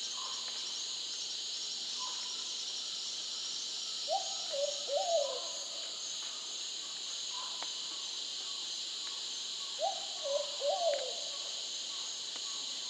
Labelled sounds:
Plumbeous Pigeon (Patagioenas plumbea)
- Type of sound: song